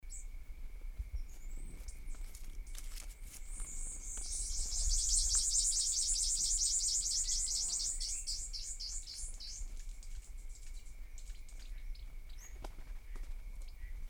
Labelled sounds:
Santa Marta Brushfinch (Atlapetes melanocephalus)
- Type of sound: song
- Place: Cebolletas, Sierra Nevada de Santa Marta, Ciénaga, Magdalena, Colombia
- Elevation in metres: 2621
- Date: 2015-12-14 12:30
- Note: 4 individuals on a HUGE mixed flock December 2015 expedition to the highlands of the Sierra Nevada de Santa Marta to look for Blue-bearded Helmetcrest (Oxypogon cyanolaemus) My expedition photos clicking HERE Sebastian's expedition photos clicking HERE